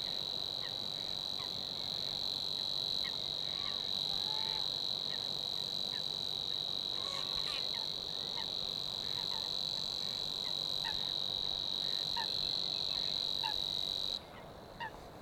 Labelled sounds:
Savi's Warbler (Locustella luscinioides)
- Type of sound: song